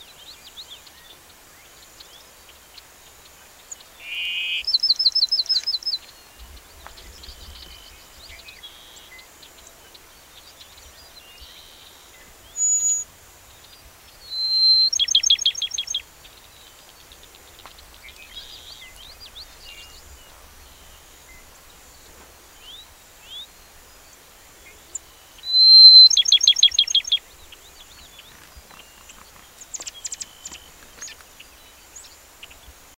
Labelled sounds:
Bachman's Sparrow (Peucaea aestivalis)
- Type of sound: song